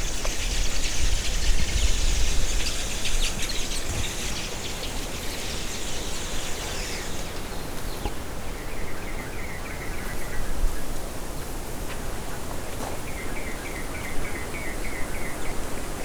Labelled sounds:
Clarke's Weaver (Ploceus golandi)
- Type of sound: call